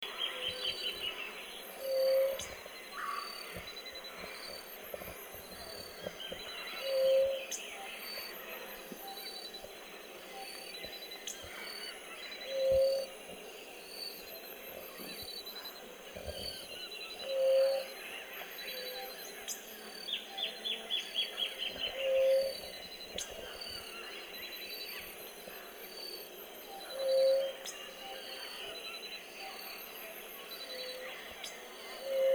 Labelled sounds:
Grey-fronted Dove (Leptotila rufaxilla)
- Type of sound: song
- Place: Purus River, Boca do Acre, State of Amazonas, Brazil
- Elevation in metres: 150
- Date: 2017-06-26 07:00